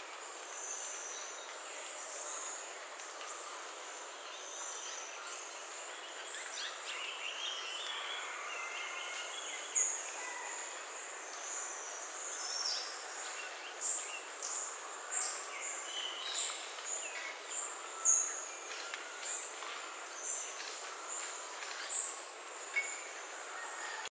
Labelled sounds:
Seychelles Paradise Flycatcher (Terpsiphone corvina)